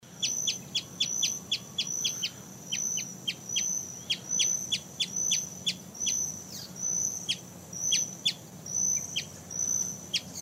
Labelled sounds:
Sombre Hummingbird (Eupetomena cirrochloris)
- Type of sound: song
- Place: Sitio Itabatatinga, Guarujá, São Paulo State, Brazil
- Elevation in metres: 20
- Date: 2019-01-23 09:00